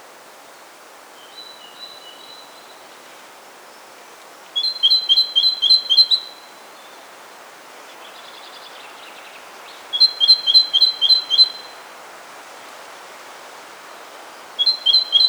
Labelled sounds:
Great Tit (Parus major)
- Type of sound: song